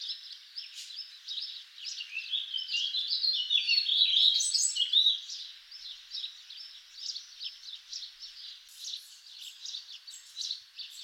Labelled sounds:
Eurasian Blackcap (Sylvia atricapilla)
- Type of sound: song
- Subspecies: atricapilla
- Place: Saint-Bauzille-de-Putois, Hérault, Languedoc-Roussillon Midi-Pyrénées, France
- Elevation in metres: 130
- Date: 2019-05-16 06:30